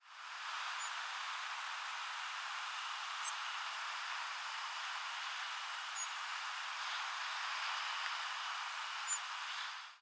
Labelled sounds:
European Robin (Erithacus rubecula)
- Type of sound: nocturnal flight call
- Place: Ventotene, Provincia di Latina, Lazio, Italy
- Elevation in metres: 30
- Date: 2021-10-26 22:06